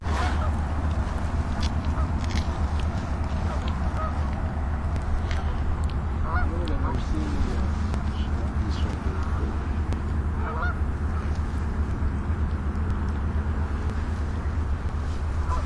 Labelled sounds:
Canada Goose (Branta canadensis)
- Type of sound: call
- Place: Croton Landing, Croton, New York, United States
- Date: 2011-01-01 12:30
- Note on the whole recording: Recording is in two parts. There were two groups of geese, one on each side. First part is one group, calling intermittently. Second part is the other group calling constantly. Seen, but difficult because birds were hiding in reeds